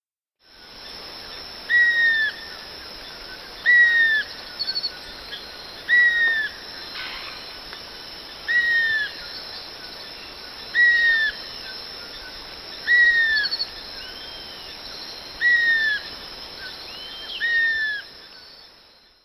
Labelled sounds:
Swainson's Flycatcher (Myiarchus swainsoni)
- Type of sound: call
- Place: BDFFP, Amazonas state, Brazil
- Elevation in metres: 110
- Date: 2001-07-22 17:30